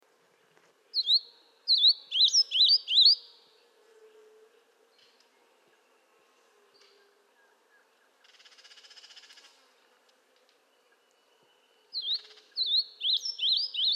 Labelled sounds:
Red-breasted Chat (Granatellus venustus)
- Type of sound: call, song
- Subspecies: venustus
- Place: Pichilingue Road, Sinaloa, Mexico
- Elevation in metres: 200
- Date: 2019-04-18 08:38
- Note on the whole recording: Individual no 2 recorded here, 3rd recording of it, the first XC497407, the second XC497409; singing from 2-5 m up in TDF; seen now; two calls after 1:07; interval shortened at 1:14 by 38 seconds to remove partial annotation; generally best 1:28 to 3:08